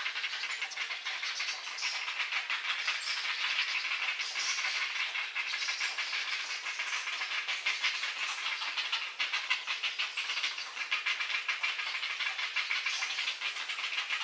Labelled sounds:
Grey Heron (Ardea cinerea)